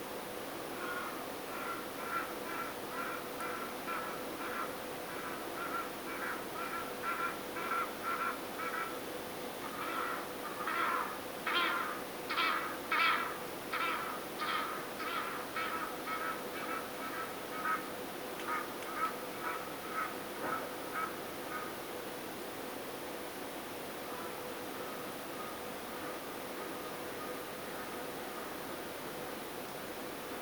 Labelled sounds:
Egyptian Goose (Alopochen aegyptiaca)
- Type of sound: flight call, nocturnal flight call
- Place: Wijk bij Duurstede, Utrecht, Netherlands
- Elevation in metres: 4
- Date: 2019-04-19 2:18
- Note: Nocturnal migration. Recorded from backyard. Olympus LS12. Some echo is audible and visible in the sonogram, caused by reflection to surrouding houses/buildings